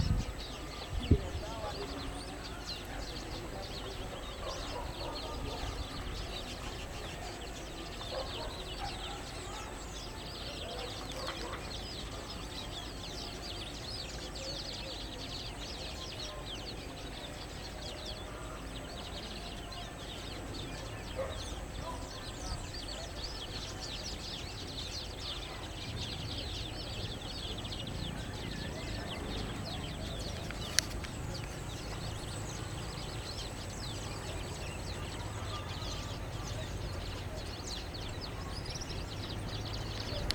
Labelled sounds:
Lined Seedeater (Sporophila lineola)
- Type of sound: song